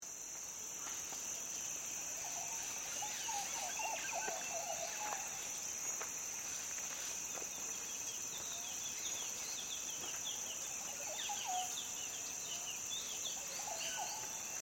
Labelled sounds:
Thick-billed Seed Finch (Sporophila funerea)
- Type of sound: song
- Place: Lancetilla Botanical Garden access road, Honduras
- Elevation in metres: 30
- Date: 2014-03-14 07:30
- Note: Begins singing at 0:07. This same bird can be heard closer to the foreground in XC170154 (but other birds are singing at the same time). It was singing from the canopy of a low tree at the edge of the road (a wide road cut), adjacent to mature (60 years) broadleaf humid forest